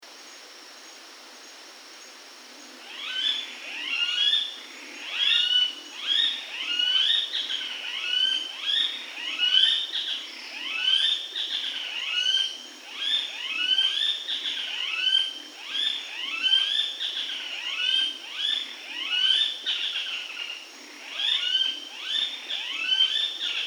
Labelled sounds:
Blackish Rail (Pardirallus nigricans)
- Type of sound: song
- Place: Rebio Tinguá, Nova Iguaçu, RJ, Brazil
- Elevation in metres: 90
- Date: 2017-05-08 17:00